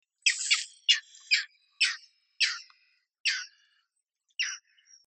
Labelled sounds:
Striated Heron (Butorides striata)
- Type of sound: call, flight call
- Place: Finca San Jorge, Morelia/Caquetá, Colombia
- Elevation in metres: 240
- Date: 2020-04-23 09:30